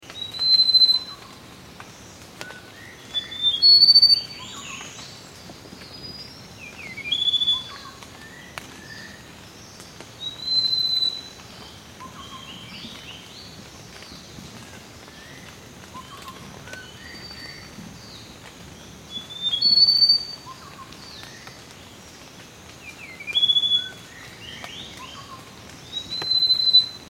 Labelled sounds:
Mountain Tailorbird (Phyllergates cucullatus)
- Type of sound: song
- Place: Tambon Tha Sala, Amphoe Phu Ruea, Chang Wat Loei, Thailand
- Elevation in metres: 1500
- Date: 2017-01-12 09:30